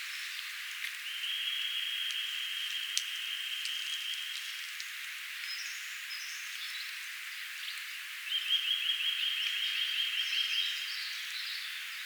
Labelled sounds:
Eurasian Nuthatch (Sitta europaea)
- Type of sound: call
- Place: Baikal Ringing Station, Tankhoy, Irkutsk, Russian Federation
- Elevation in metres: 440
- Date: 2018-05-29 15:27